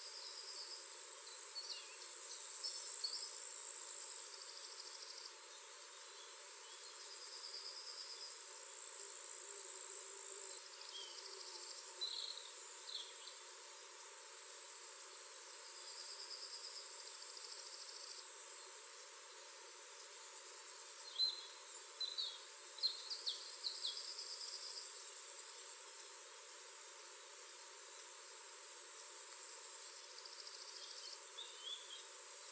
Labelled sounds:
European Robin (Erithacus rubecula)
- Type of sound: song